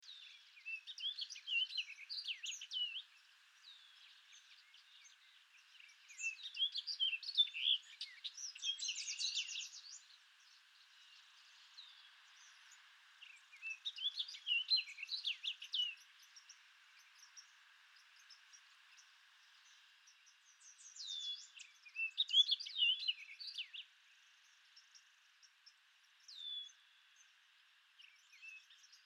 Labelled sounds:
Baltimore Oriole (Icterus galbula)
- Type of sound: dawn song
- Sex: male
- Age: adult
- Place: Tawas Point State Park (near East Tawas), Iosco County, Michigan, United States
- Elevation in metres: 180
- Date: 2023-05-18 05:53
- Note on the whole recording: low, in a bush below a tree, adult male; low volume, probably off mic, until 2:19, when much louder = better, after interval shortened to remove partial annotation; I am still having a hard time believing it is a Baltimore Oriole, but it was a rather open situation and the chances of there being another bird right behind the Baltimore were very low; I just tried playing it for Merlin and got no suggestion at all; somewhat like the "long song" of Pieplow in a dawn context?